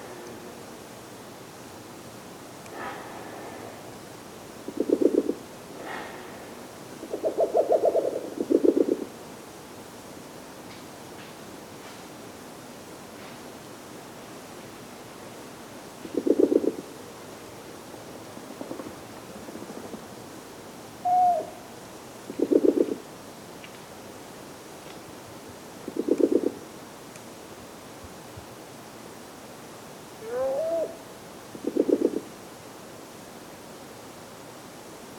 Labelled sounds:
Tawny-browed Owl (Pulsatrix koeniswaldiana)